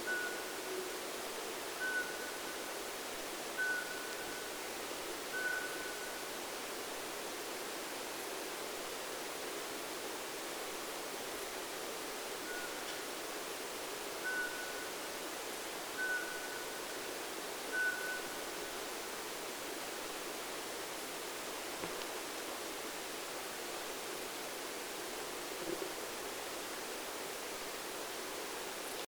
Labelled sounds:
Eurasian Pygmy Owl (Glaucidium passerinum)
- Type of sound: song